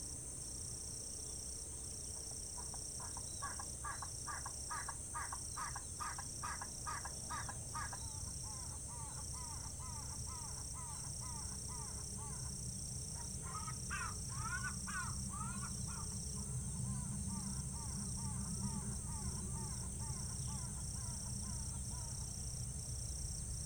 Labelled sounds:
Giant Snipe (Gallinago undulata)
- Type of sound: song, mixed ground song/display song
- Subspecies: undulata
- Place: savane de corossony, Sinnamary, French Guiana
- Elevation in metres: 10
- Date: 2021-05-19 05:30